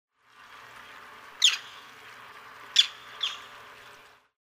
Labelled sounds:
Roseate Tern (Sterna dougallii)
- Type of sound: flight call
- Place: Marathon, Monroe, Florida, United States
- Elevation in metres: 0
- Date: 2013-06-13 12:38
- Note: bird flying between buildings